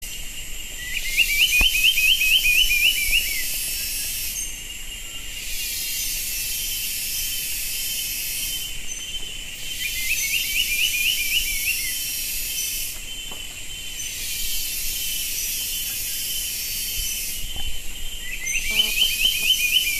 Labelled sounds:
Bright-rumped Attila (Attila spadiceus)
- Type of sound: song
- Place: El Paujil ProAves Reserve, Santander, Colombia
- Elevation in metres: 190
- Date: 2013-01-29 10:30
- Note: s